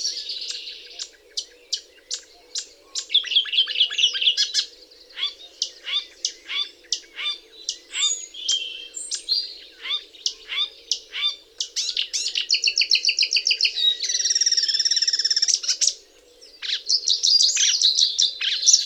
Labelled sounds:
Marsh Warbler (Acrocephalus palustris)
- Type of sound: song